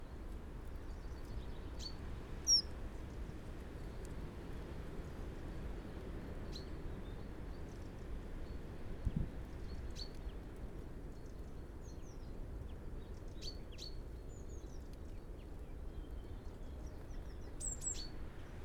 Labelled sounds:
Great Tit (Parus major)
- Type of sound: call
- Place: Ryedale District (near West Lutton), North Yorkshire, England, United Kingdom
- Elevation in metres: 90
- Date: 2015-02-18 08:05
- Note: Great tit call ... not filtered ... parabolic ... high pitched call at 0:02